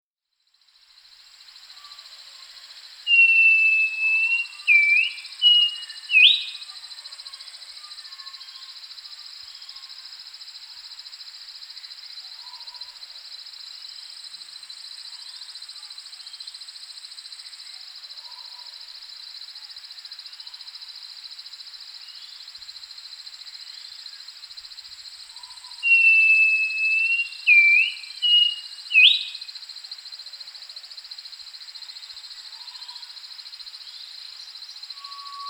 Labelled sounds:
Brown-winged Schiffornis (Schiffornis turdina)
- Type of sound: song
- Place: Reserva Natural Palmarí, Río Javarí, Amazonas, Brazil
- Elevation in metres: 50
- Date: 2010-08-11 9:30